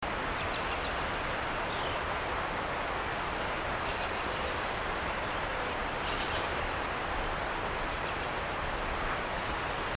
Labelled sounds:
Golden-crowned Kinglet (Regulus satrapa)
- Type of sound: alarm call
- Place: Huntingdon Valley, PA, United States
- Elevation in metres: 50
- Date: 2009-04-02
- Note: mobbing red-tailed hawk